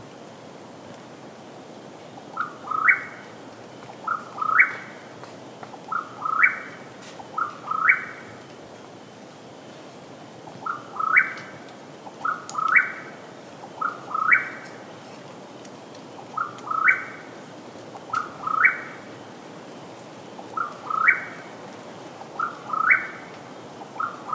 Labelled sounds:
Mexican Whip-poor-will (Antrostomus arizonae)
- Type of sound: song